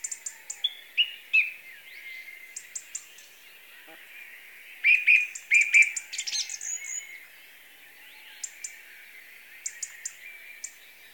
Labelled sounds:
Song Thrush (Turdus philomelos)
- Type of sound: song